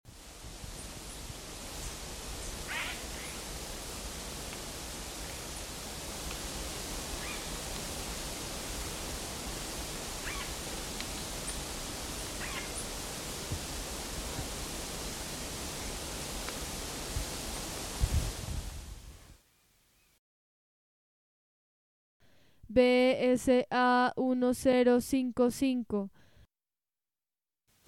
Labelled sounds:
Black-collared Jay (Cyanolyca armillata)
- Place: Área La Ceja/Toche, Colombia
- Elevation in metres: 2800
- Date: 1998-06-23